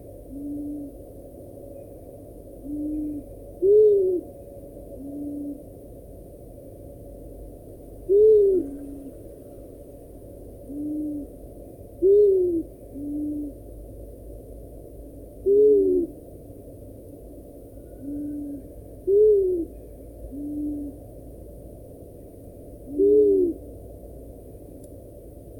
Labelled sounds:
Long-eared Owl (Asio otus)